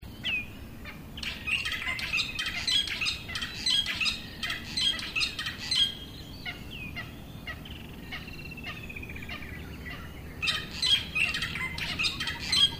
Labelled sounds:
Fork-tailed Drongo (Dicrurus adsimilis)
- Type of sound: call
- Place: Blue Canyon Conservancy, South Africa
- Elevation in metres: 523
- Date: 2010-03-09 06:00